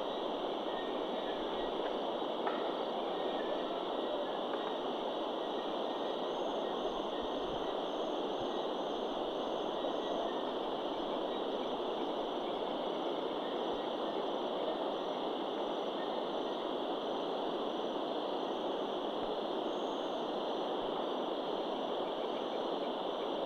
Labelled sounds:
Usambara Eagle-Owl (Bubo vosseleri)
- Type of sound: song